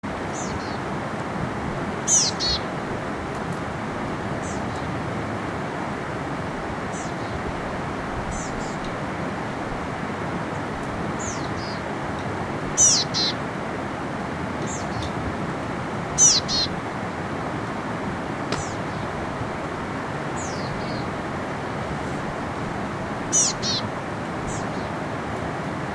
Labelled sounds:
Grey-headed Chickadee (Poecile cinctus)
- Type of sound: begging call
- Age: juvenile
- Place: Momskiy Natsional'nyy Ulus, Sakha Republic, Russian Federation
- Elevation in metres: 340
- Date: 2018-07-10 08:30